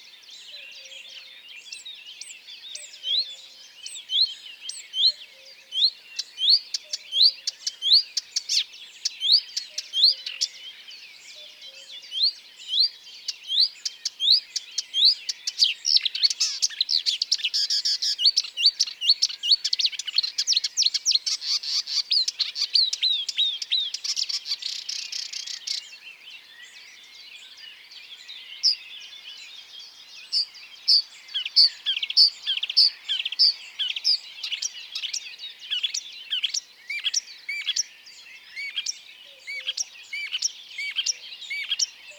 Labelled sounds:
Marsh Warbler (Acrocephalus palustris)